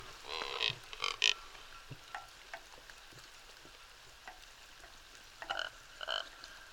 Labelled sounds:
Neotropic Cormorant (Nannopterum brasilianum)
- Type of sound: song
- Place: Jalpan de Serra, Jalpan de Serra, Querétaro, Mexico
- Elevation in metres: 750
- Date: 2020-01-19 17:30